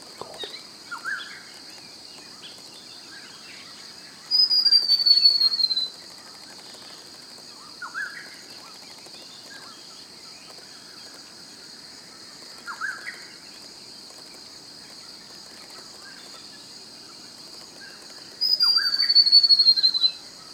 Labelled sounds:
Grey-throated Babbler (Stachyris nigriceps)
- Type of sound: call
- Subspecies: nigriceps
- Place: Mongar, Bhutan
- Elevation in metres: 1400
- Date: 2017-06-16 07:00
- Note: This species was unidentified at the time but later recognized by a well-known Bhutanese birder